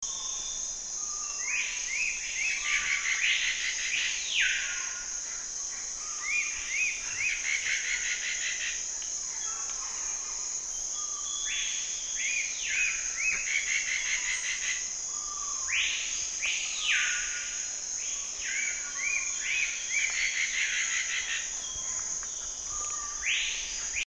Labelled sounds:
Pearly Antshrike (Megastictus margaritatus)
- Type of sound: song
- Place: Carauari, State of Amazonas, Brazil
- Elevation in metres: 110
- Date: 2019-08-29 07:30